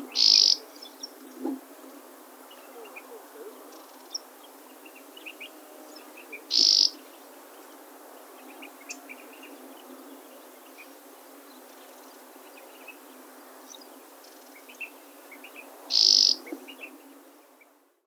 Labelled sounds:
Graceful Prinia (Prinia gracilis)